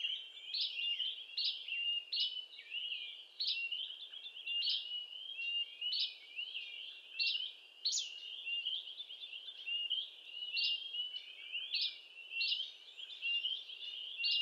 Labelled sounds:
Buff-breasted Flycatcher (Empidonax fulvifrons)
- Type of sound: dawn song